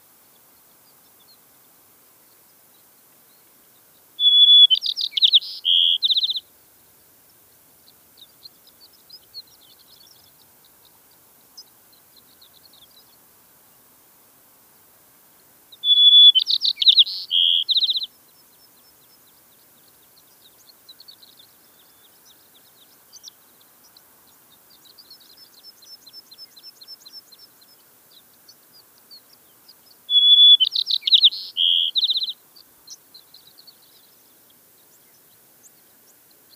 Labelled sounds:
White-crowned Sparrow (Zonotrichia leucophrys)